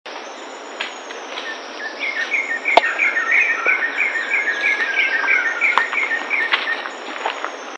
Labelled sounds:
Black-throated Apalis (Apalis jacksoni)
- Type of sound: song
- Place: Buhoma2, Bwindi Impenetrable Forest, Uganda
- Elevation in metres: 1500
- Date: 2012-09-05 11:30